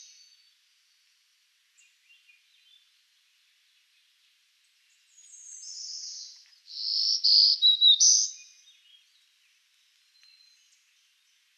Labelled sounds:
Black-throated Green Warbler (Setophaga virens)
- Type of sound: song